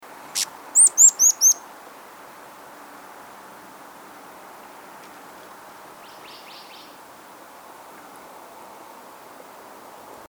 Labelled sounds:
Violet-throated Metaltail (Metallura baroni)
- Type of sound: call
- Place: El Cajas NP, Azuay, Ecuador
- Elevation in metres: 4000
- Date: 2018-04-07